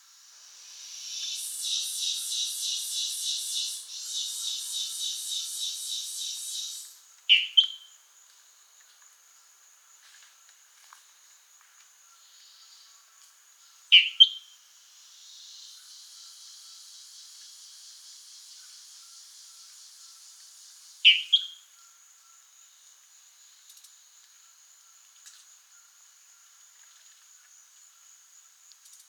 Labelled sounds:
Dwarf Tyrant-Manakin (Tyranneutes stolzmanni)
- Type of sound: song